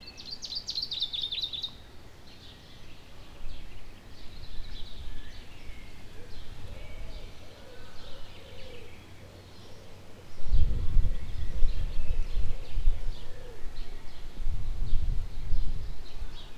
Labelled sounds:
Common Wood Pigeon (Columba palumbus)
- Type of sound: song
- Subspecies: azorica
- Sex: male
- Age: adult
- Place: Mata do Estado, Portugal
- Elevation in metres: 300
- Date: 2023-05-11 16:52